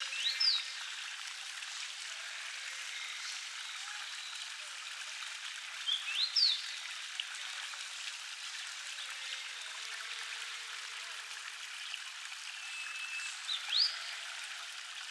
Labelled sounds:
Brown-flanked Bush Warbler (Horornis fortipes)
- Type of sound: song, subsong
- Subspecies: davidianus
- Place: Guang Yuan Shi, Si Chuan Sheng, China
- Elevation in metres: 480
- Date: 2022-12-09 10:13